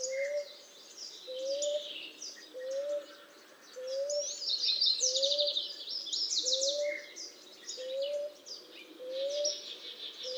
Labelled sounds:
Common Ground Dove (Columbina passerina)
- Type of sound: song